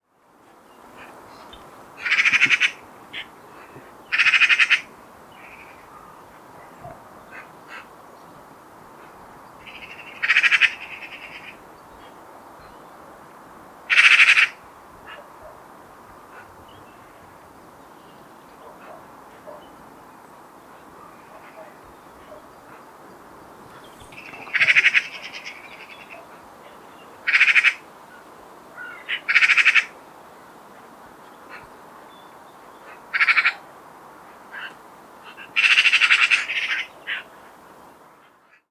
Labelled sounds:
Eurasian Magpie (Pica pica)
- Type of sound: call
- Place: Arrondissement de Saint-Brieuc (near Guerlédan), Côtes-d'Armor, Brittany, France
- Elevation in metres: 120
- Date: 2022-01-29 18:30